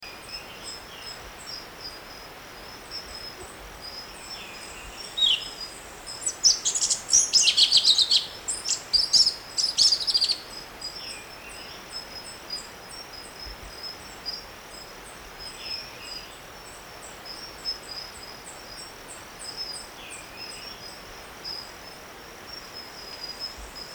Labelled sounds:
Yellow-legged Thrush (Turdus flavipes)
- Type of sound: song
- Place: Santa Catarina; Salto do Pirai, near Joinville, Brazil
- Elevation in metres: 160
- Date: 1997-12-12
- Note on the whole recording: Previously published on AVoCet as AV8164. Certainty: 100%. ID determined by: not specifically indicated; recordist normally sees birds recorded and indicates if any question; matches knowns. GPS: estimate from Google Earth